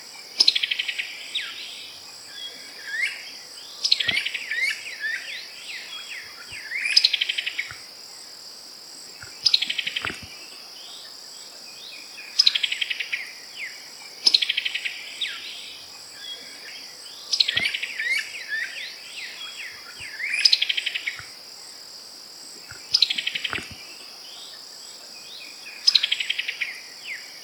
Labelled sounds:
Summer Tanager (Piranga rubra)
- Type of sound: call
- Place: Mayo, Lafayette County, Florida, United States
- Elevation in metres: 10
- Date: 2019-04-23 08:30
- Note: Several pairs were calling to one another frequently and energetically. At least 3 males and 2 females were seen in immediate vicinity of recording. Pair was seen and photographed mating in mature Slash Pine (Pinus elliotti) mesic flatwoods with sparse shrubs and rather heavy ground cover. Area was subject to prescribed fire in 2018. Noise reduction was applied in Audacity